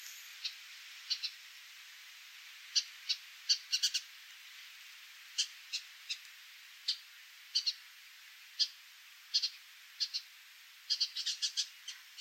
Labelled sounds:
Western Bluebird (Sialia mexicana)
- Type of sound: call
- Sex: female
- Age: adult
- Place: Lighthouse Field State Beach, Santa Cruz, Santa Cruz County, California, United States
- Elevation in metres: 10
- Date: 2023-09-27 19:06
- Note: This bluebird started calling a while after sunset, as the last light was leaving the sky on a clear Wednesday evening. I don't know what agitated it specifically, as I'd been standing in the general area for a few minutes before it started calling, but something must have riled it up. The habitat in Lighthouse Field is a coastal open meadow, with lots and lots of invasive grasses mixed in with shrubs and trees, especially Monterey cypress and arroyo willow. Most of these calls were being given from the branch of a Monterey cypress overhead from where I was standing, probably about 3-5 meters off the ground. Shortly after, a bluebird landed on a park bench directly in front of me. I modified this recording slightly, removing excess noise and boosting the volume